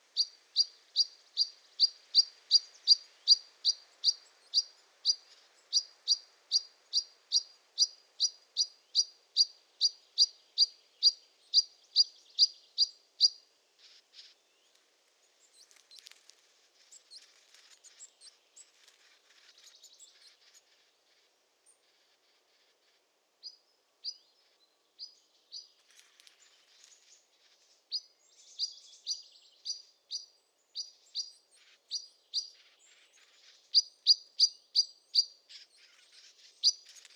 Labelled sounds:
European Pied Flycatcher (Ficedula hypoleuca)
- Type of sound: alarm call, call, song
- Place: Forêt Domaniale des Trois Pignons (near Arbonne-la-Forêt), Seine-et-Marne, Île-de-France, France
- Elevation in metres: 70
- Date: 2020-05-12 06:00